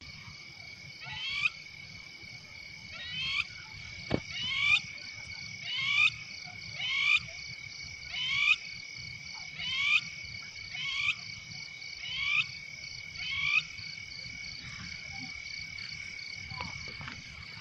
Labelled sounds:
Crowned Lapwing (Vanellus coronatus)
- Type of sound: call
- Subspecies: coronatus
- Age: adult
- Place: Mandegee farm, oloitoktok, Kenya
- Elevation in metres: 1500
- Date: 2021-04-23 19:25
- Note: a single bird moving on the ground in open cultivations